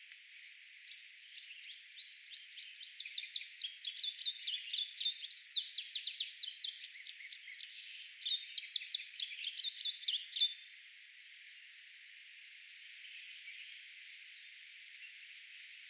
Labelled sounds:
African Pied Wagtail (Motacilla aguimp)
- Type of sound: song
- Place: Arusha, Arusha, Arusha Region, Tanzania
- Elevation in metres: 1500
- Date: 2018-06-15 12:00
- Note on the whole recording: At the edge of the hotel swimming pool